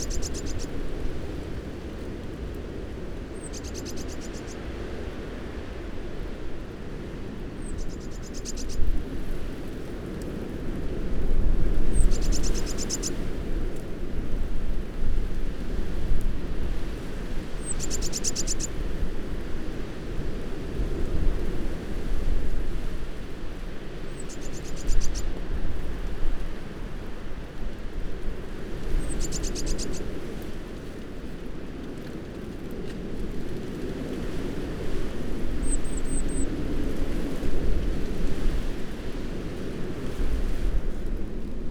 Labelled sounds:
Eurasian Blue Tit (Cyanistes caeruleus)
- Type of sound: call
- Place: Ryedale District (near Helperthorpe), North Yorkshire, England, United Kingdom
- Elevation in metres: 80
- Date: 2018-03-02 06:26